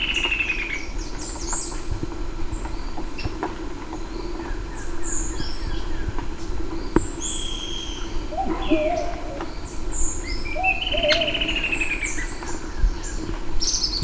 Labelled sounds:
'Inambari-Tambopata' Antwren (Herpsilochmus sp)
- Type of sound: song